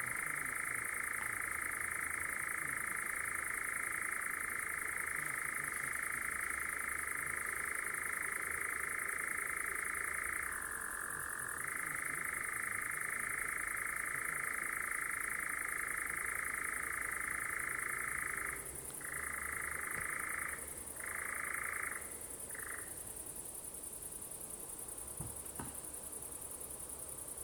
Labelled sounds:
European Nightjar (Caprimulgus europaeus)
- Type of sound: song